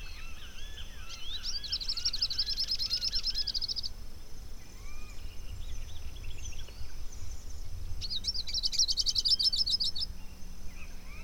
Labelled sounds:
Hooded Siskin (Spinus magellanicus)
- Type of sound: song